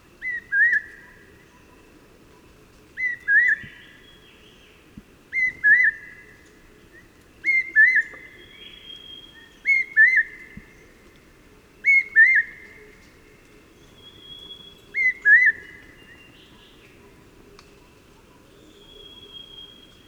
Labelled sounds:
Large Hawk-Cuckoo (Hierococcyx sparverioides)
- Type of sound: song